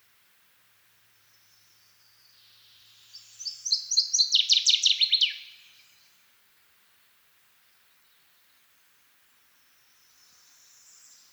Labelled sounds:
Northern Waterthrush (Parkesia noveboracensis)
- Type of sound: song